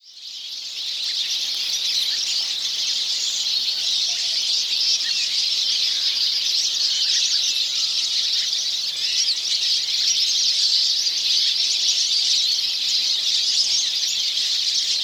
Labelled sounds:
Tibetan Serin (Spinus thibetanus)
- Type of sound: call
- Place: Godaveri, central region, Nepal
- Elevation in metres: 1415
- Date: 1987-01-19 10:30
- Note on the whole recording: calls of flock of c 50 birds